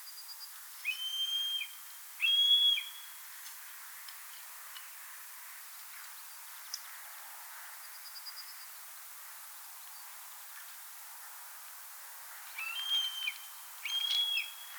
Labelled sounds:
Common Buzzard (Buteo buteo)
- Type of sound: call